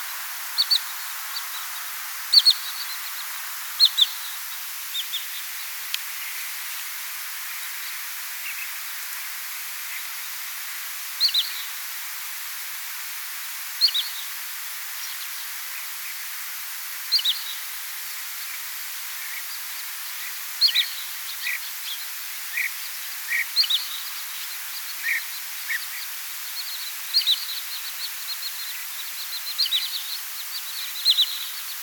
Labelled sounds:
Wood Sandpiper (Tringa glareola)
- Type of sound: call
- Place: Zagreb, Grad Zagreb, Croatia
- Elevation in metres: 110
- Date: 2022-08-11 18:50
- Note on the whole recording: XC743639 Flock of birds flying over the pond